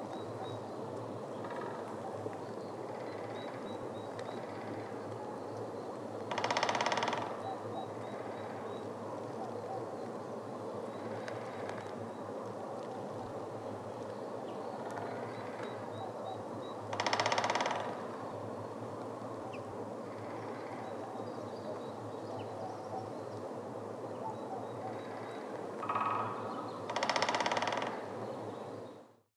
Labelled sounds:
Great Spotted Woodpecker (Dendrocopos major)
- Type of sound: call